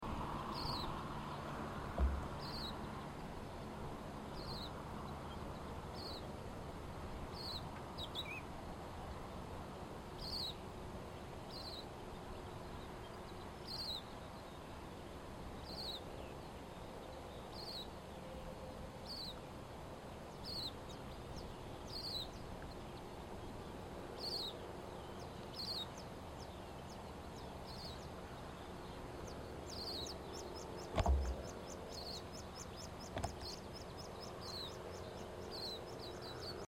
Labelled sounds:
Silvereye (Zosterops lateralis)
- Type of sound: call
- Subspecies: westernensis
- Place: Point Wilson, Victoria, Australia
- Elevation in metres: 10
- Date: 2015-09-19 12:00
- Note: A bird perching in a dead tree and calling. I believe the subspecies could be westernensis but can't rule of lateralis